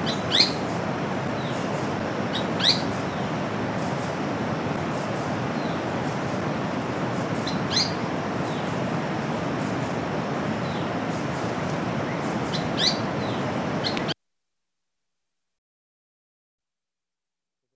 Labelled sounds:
Azara's Spinetail (Synallaxis azarae)